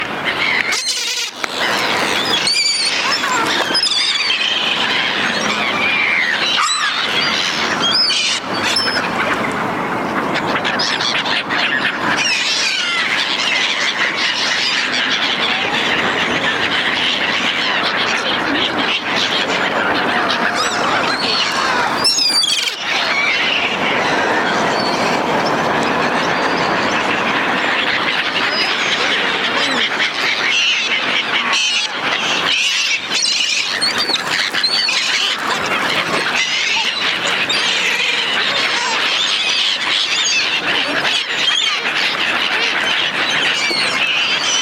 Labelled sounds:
Common Gull (Larus canus)
- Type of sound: flight call
- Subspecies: canus
- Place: Cork, Cork City, County Cork, Ireland
- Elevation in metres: 20
- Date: 2017-12-03 14:30
- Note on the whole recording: Screaming calls given by various canus Common Gulls in flight as they chased Black-headed Gulls, and each other, in an effort to obtain food by kleptoparisitism